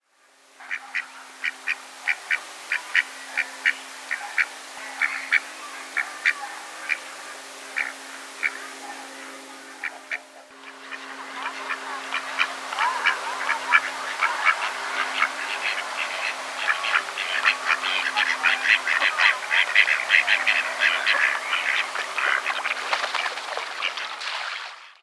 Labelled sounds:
Mallard (Anas platyrhynchos)
- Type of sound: call
- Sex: male
- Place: Parona, Verona, Veneto, Italy
- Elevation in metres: 70
- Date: 2019-03-03 16:00